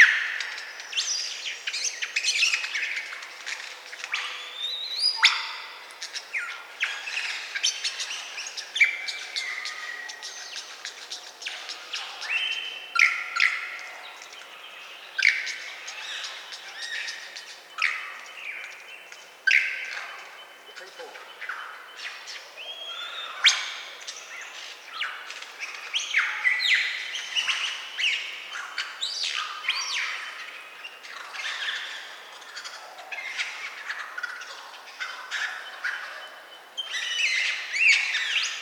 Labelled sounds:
Superb Lyrebird (Menura novaehollandiae)
- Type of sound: song